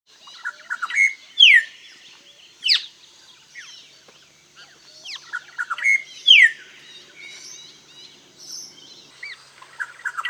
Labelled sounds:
Australasian Figbird (Sphecotheres vieilloti)
- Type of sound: call
- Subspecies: flaviventris
- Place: Kingfisher Park Julatten, Atherton Tableland Qld, Australia
- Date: 2011-12-24 07:39